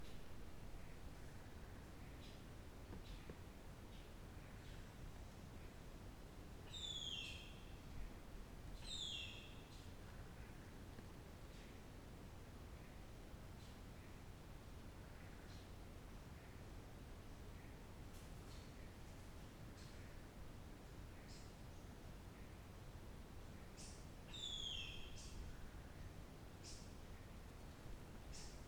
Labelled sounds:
White-browed Hawk (Leucopternis kuhli)
- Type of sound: song
- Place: Peru
- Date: 2009-07-26
- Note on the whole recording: track T2200. Certainty: 95%